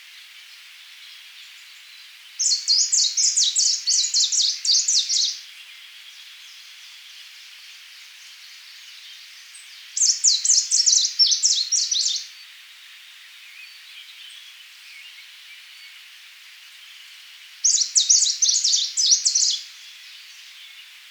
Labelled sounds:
Green Warbler (Phylloscopus nitidus)
- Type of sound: song